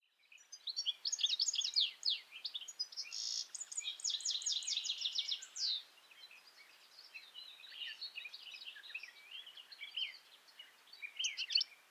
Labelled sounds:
European Goldfinch (Carduelis carduelis)
- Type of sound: call, song
- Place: Rõude, Lääne-Nigula Parish, Lääne maakond, Estonia
- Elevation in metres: 10
- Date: 2021-06-03 18:00